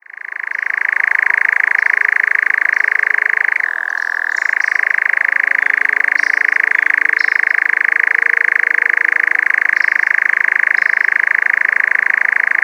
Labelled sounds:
European Nightjar (Caprimulgus europaeus)
- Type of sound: churring
- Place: Forest Heath District, Suffolk, England, United Kingdom
- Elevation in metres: 50
- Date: 2016-07-06 22:30